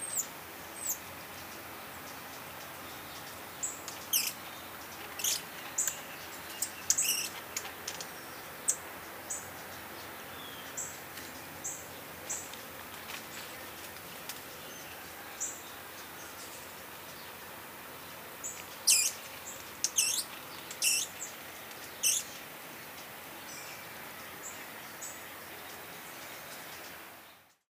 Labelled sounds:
Buff-bellied Hummingbird (Amazilia yucatanensis)